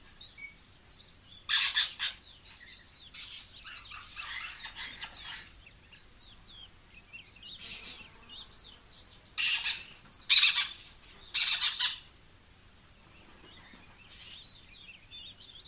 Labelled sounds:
Lesser Kestrel (Falco naumanni)